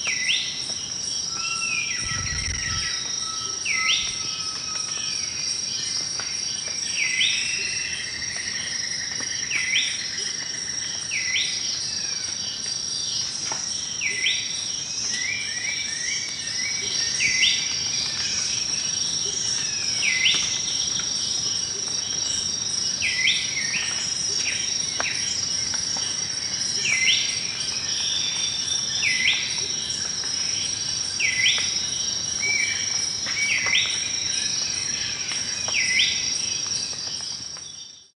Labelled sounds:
Blue-backed Manakin (Chiroxiphia pareola)
- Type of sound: call